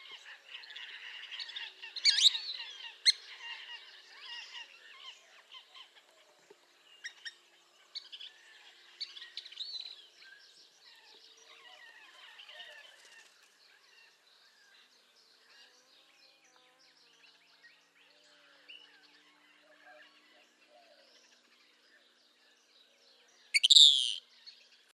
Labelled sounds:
Thick-billed Kingbird (Tyrannus crassirostris)
- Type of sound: call